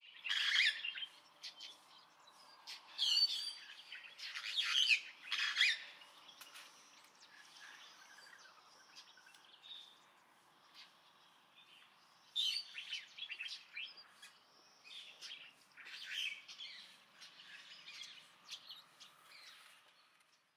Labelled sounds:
Long-tailed Glossy Starling (Lamprotornis caudatus)
- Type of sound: call
- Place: Bamako rive droite, Mali
- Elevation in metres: 320
- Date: 2015-04-11 09:00